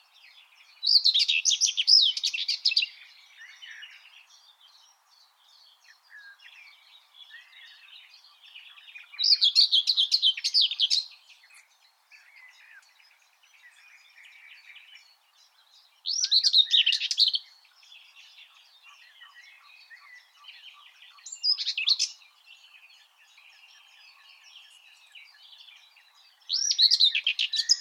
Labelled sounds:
Common Whitethroat (Curruca communis)
- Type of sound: song